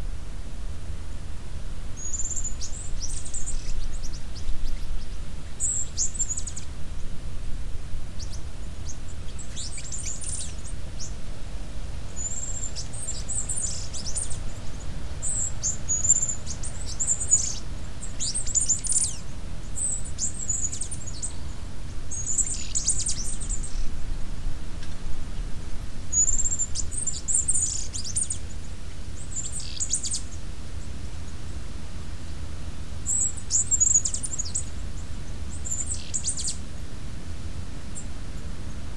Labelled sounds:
Dusky Grasswren (Amytornis purnelli)